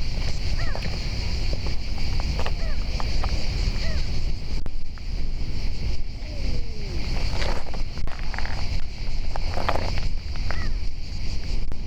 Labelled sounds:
Pin-tailed Sandgrouse (Pterocles alchata)
- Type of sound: flight call
- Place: Hôtel De Ville (near La Crau), Var, Provence-Alpes-Côte d'Azur, France
- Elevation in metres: 40
- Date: 2023-07-26 16:00